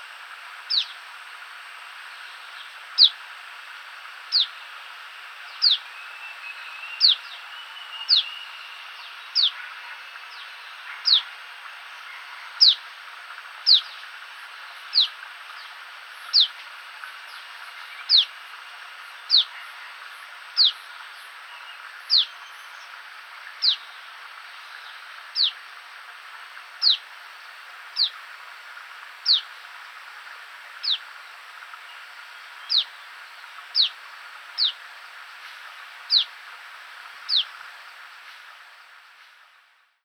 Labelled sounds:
Common Tailorbird (Orthotomus sutorius)
- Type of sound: song